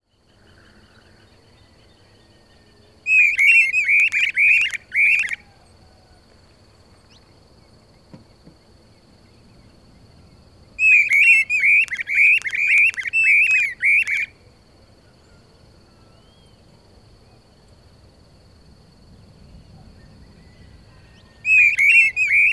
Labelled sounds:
Streamer-tailed Tyrant (Gubernetes yetapa)
- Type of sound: duet, song
- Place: Brejo dos Caboclinhos, Corumbataí, São Paulo, Brazil
- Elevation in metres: 600
- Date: 2019-09-01 08:52